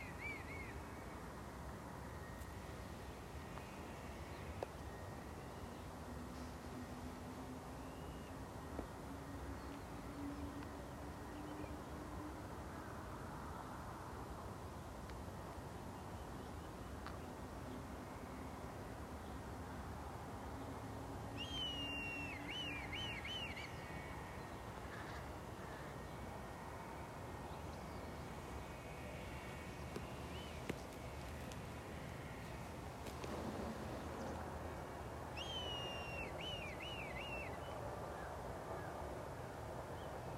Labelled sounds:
Red Kite (Milvus milvus)